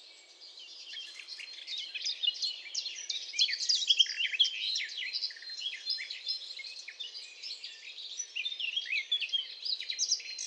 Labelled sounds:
Eurasian Blackcap (Sylvia atricapilla)